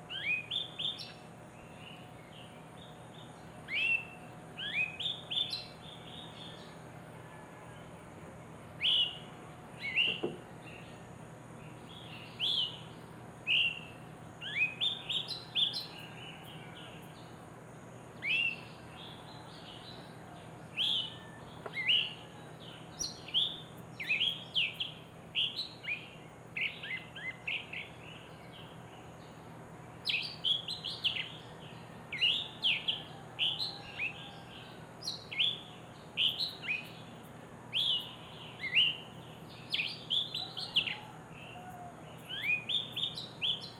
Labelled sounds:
Micronesian Myzomela (Myzomela rubratra)
- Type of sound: dawn song